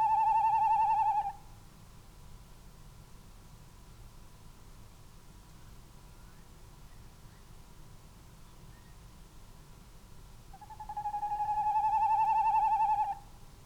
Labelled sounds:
Tawny Owl (Strix aluco)